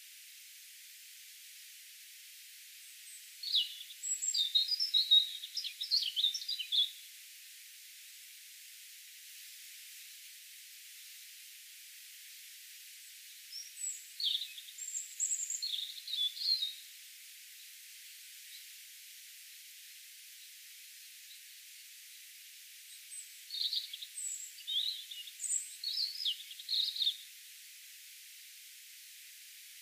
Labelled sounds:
European Robin (Erithacus rubecula)
- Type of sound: song